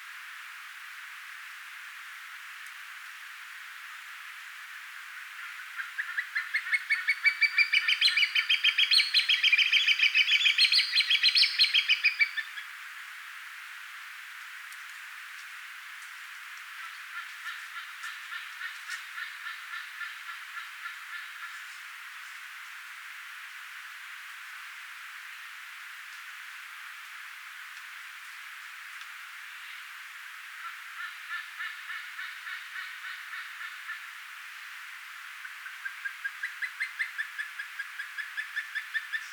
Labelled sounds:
Crowned Hornbill (Lophoceros alboterminatus)
- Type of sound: song